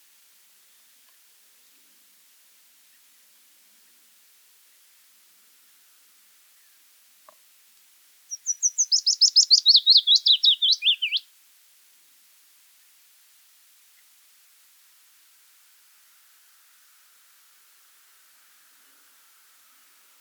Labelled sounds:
Willow Warbler (Phylloscopus trochilus)
- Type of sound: song